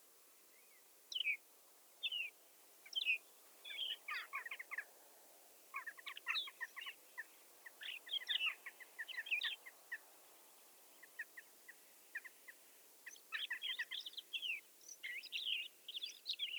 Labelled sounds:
Lapland Longspur (Calcarius lapponicus)